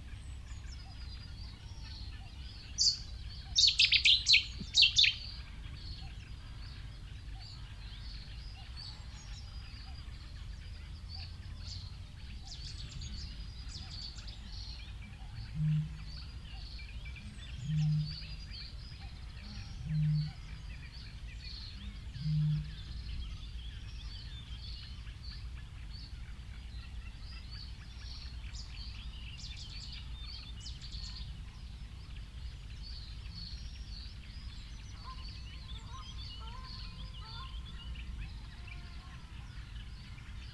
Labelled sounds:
Eurasian Bittern (Botaurus stellaris)
- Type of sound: song